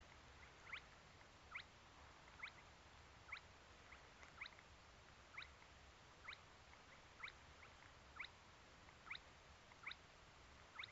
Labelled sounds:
Spotted Crake (Porzana porzana)
- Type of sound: song
- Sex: male
- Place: Poretskiy rayon, Chuvashia, Russian Federation
- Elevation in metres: 80
- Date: 2013-04-21 23:00